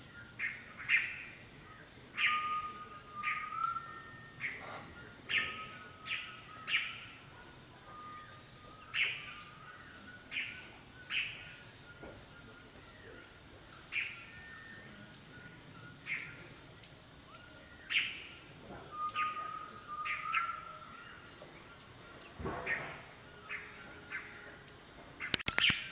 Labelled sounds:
Red-rumped Cacique (Cacicus haemorrhous)
- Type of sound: alarm call